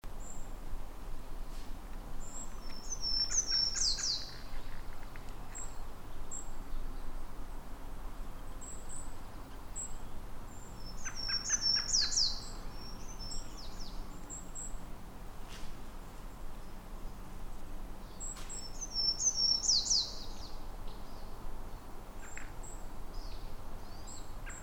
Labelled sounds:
Townsend's Warbler (Setophaga townsendi)
- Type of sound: Recorded on a Marantz PMD661 recorder using a Sennheiser ME66 microphone. playback-used:no